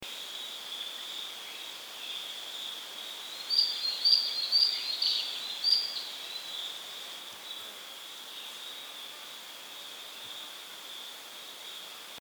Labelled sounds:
Cinnamon-chested Bee-eater (Merops oreobates)
- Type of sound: song
- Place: Arusha National Park, Ngurdoto Crater Rim (east), Arusha Region, Tanzania
- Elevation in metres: 1600
- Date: 2017-11-09 13:42